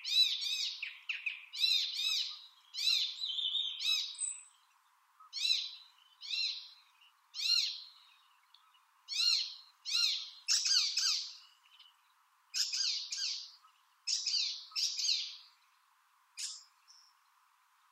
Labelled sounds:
Icterine Warbler (Hippolais icterina)
- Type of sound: song